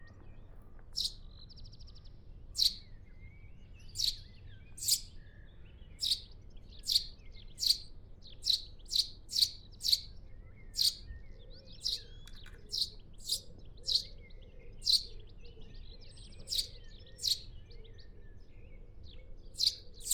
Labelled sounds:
Eurasian Tree Sparrow (Passer montanus)
- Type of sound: call
- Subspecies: montanus
- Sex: male
- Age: adult
- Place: Olbramovice, Benešov, Středočeský kraj, Czech Republic
- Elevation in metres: 500
- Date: 2024-04-15 14:39
- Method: in the hand